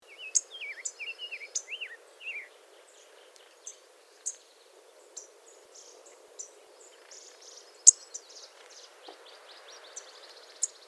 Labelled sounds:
Lucy's Warbler (Leiothlypis luciae)
- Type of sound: call
- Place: Arivaca Cienega, Pima Co., Arizona, United States
- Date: 2009-05-22 11:00